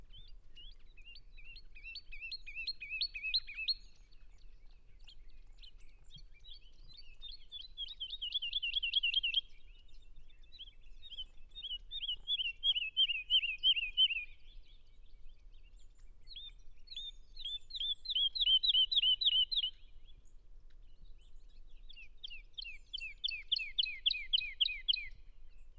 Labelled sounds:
Woodlark (Lullula arborea)
- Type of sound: song
- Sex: male
- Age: adult
- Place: Costanzana (near Bernardos), Segovia, Castilla y León, Spain
- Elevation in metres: 800
- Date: 2022-02-20 17:30
- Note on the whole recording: Bird perched on top of a Pinus pinaster. The habitat are Pinus pinaster forest